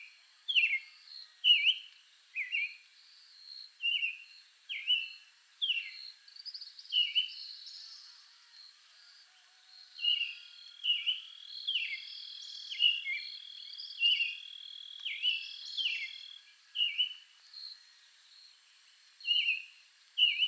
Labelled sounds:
Summer Tanager (Piranga rubra)
- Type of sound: song